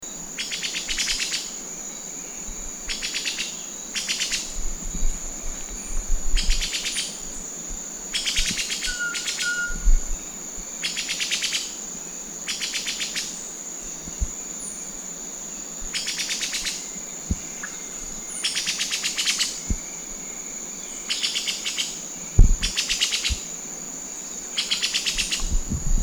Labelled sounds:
Cocoa Thrush (Turdus fumigatus)
- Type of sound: call
- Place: Estação Veracruz, Porto Seguro, BA, Brazil
- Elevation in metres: 70
- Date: 2012-10-18 16:30
- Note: in resp. a Glaucidium minutissimum - FNJV 30042 - Casa da Floresta